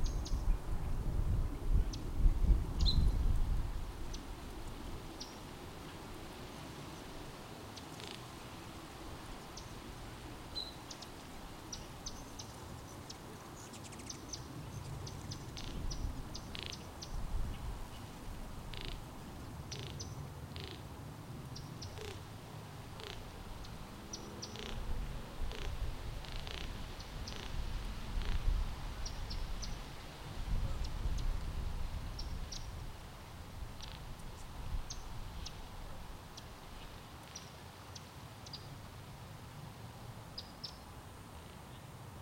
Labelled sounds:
Greater Roadrunner (Geococcyx californianus)
- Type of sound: call